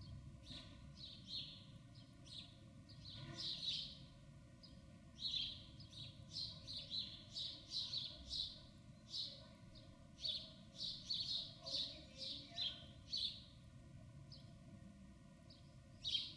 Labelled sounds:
House Sparrow (Passer domesticus)